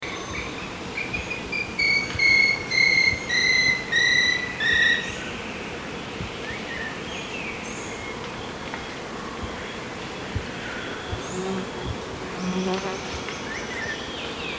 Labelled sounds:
Long-tailed Woodcreeper (Deconychura longicauda)
- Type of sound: song
- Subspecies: zimmeri
- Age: adult
- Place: Parauapebas, State of Pará, Brazil
- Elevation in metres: 700
- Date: 2020-10-20 06:30